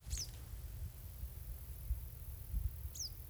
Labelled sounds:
Western Yellow Wagtail (Motacilla flava)
- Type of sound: flight call
- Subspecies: flavissima
- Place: Boston District (near Wyberton), Lincolnshire, England, United Kingdom
- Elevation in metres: 0
- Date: 2023-08-16 08:00